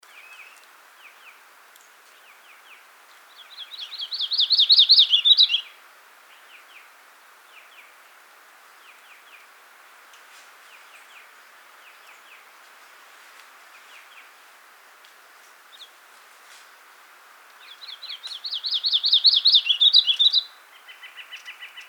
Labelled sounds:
Painted Whitestart (Myioborus pictus)
- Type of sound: song
- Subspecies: pictus
- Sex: male
- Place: Madera Canyon, Santa Cruz Co., Arizona, United States
- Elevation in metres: 1500
- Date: 2018-04-12 11:49